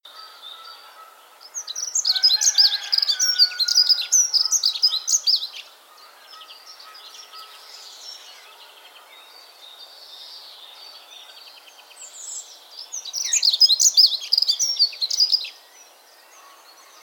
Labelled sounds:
Dunnock (Prunella modularis)
- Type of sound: song
- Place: Geel, Antwerpen, Vlaanderen, Belgium
- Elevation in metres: 20
- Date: 2020-04-04 07:30